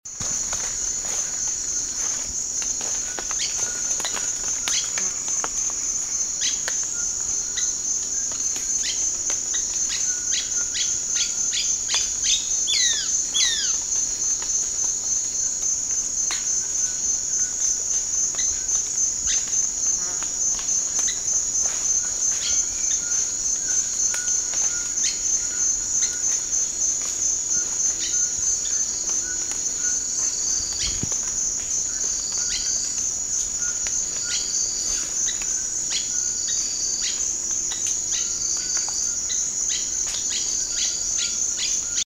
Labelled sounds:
Ochre-bellied Flycatcher (Mionectes oleagineus)
- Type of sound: song
- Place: Allpahuayo Mishana National Reserve, Loreto, Peru
- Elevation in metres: 100
- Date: 2008-11-28 10:00